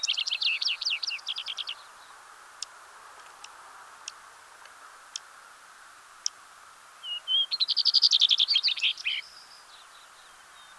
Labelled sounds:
Vesper Sparrow (Pooecetes gramineus)
- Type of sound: song